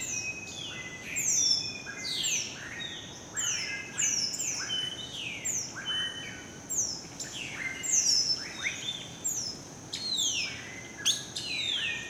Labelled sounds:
Melodious Blackbird (Dives dives)
- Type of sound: call